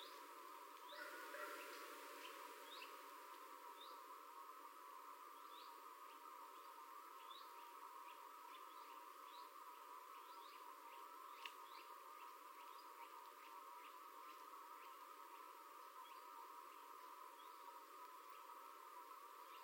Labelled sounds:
Eurasian Blackcap (Sylvia atricapilla)